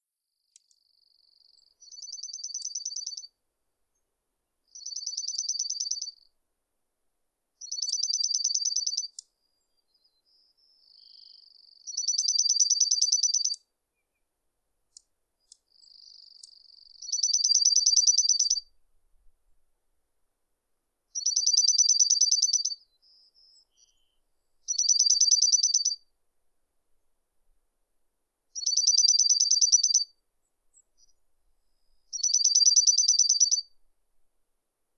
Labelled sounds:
Dark-eyed Junco (Junco hyemalis)
- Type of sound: song
- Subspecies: hyemalis
- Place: Yukon, Unorganized, Yukon, Yukon Territory, Canada
- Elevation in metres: 1200
- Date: 2017-06-14 4:00